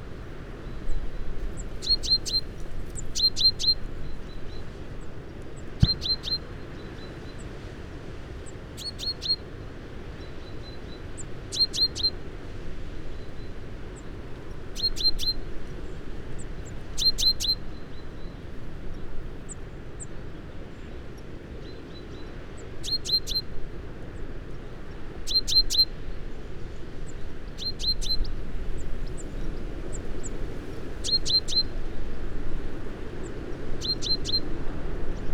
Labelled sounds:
Great Tit (Parus major)
- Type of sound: call